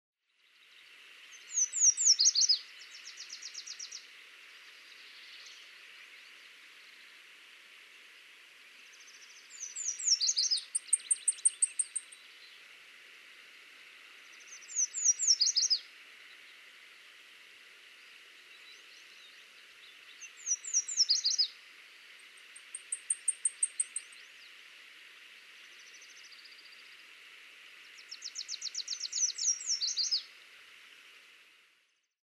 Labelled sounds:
American Yellow Warbler (Setophaga aestiva)
- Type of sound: song
- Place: Teller road, Nome, Alaska, United States
- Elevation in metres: 10
- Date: 2016-06-01 06:30